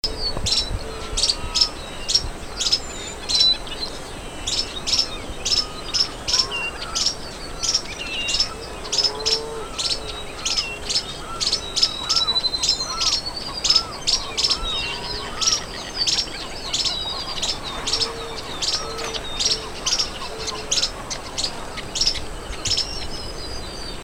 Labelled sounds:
Olive Spinetail (Cranioleuca obsoleta)
- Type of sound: call, song
- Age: adult
- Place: Mostardas, State of Rio Grande do Sul, Brazil
- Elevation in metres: 10
- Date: 2019-11-22 06:30